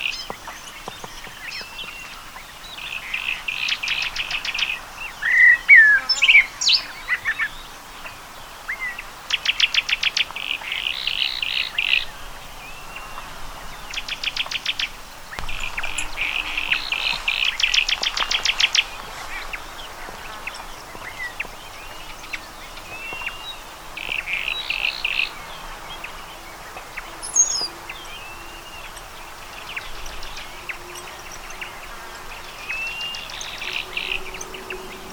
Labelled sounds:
Brown-tailed Apalis (Apalis flavocincta)
- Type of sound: call